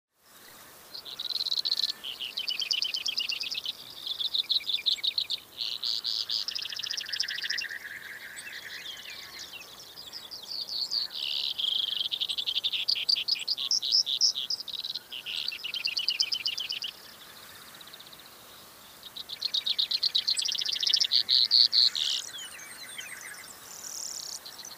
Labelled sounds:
Brewer's Sparrow (Spizella breweri)
- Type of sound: flight call, song
- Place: Stateline Road, near Portal, Arizona, United States
- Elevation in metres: 1300
- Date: 2015-05-01 06:50
- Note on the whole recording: mostly song, a few flight calls also, 1/2 dozen present nearby